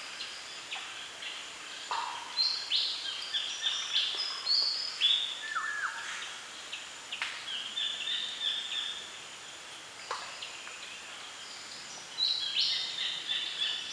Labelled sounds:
Malaysian Pied Fantail (Rhipidura javanica)
- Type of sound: song